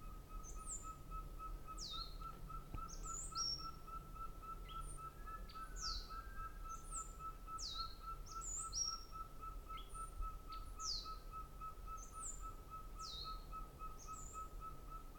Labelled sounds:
Grey-browed Brushfinch (Arremon assimilis)